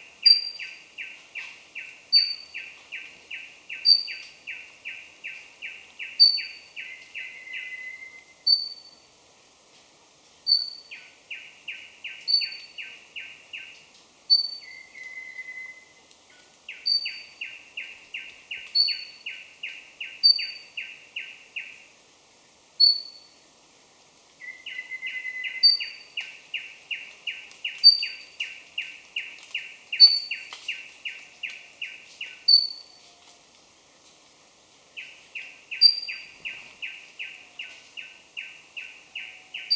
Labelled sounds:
Sakhalin Leaf Warbler (Phylloscopus borealoides)
- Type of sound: call